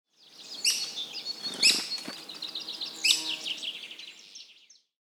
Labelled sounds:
Great Spotted Woodpecker (Dendrocopos major)
- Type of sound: call
- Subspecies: poelzami
- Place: Darkesh, Maneh Va Samalqan, North Khorasan Province, Iran
- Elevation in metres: 1600
- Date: 2022-04-30 09:55